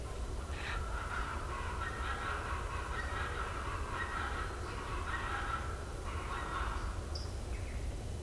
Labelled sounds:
Chaco Chachalaca (Ortalis canicollis)
- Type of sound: call
- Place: Santo Antônio do Leverger, Mato Grosso, Brazil
- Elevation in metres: 150
- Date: 2012-07-19 07:30